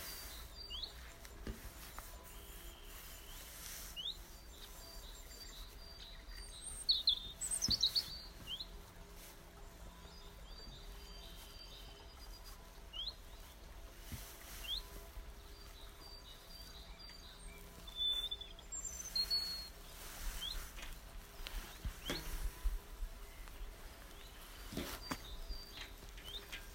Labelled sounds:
Common Chiffchaff (Phylloscopus collybita)
- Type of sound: call
- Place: Mittelsachsen (near Freiberg), Chemnitz, Sachsen, Germany
- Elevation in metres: 420
- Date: 2020-04-15 18:00
- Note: A few calls from an individual moving between two bushes on a hillslope near a clearing in the municipal woods of Freiberg, Saxony